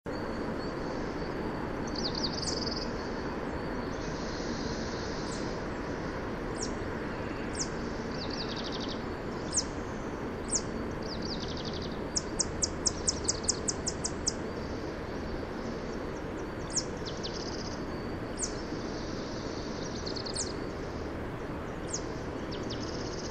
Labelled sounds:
Gansu Leaf Warbler (Phylloscopus kansuensis)
- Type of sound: call
- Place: Huzhu Mountains, Qinghai, China
- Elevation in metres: 2700
- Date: 2017-07-02 09:00
- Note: Also one part of song in sample